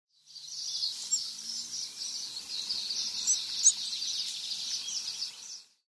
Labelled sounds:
Black-chested Mountain Tanager (Cnemathraupis eximia)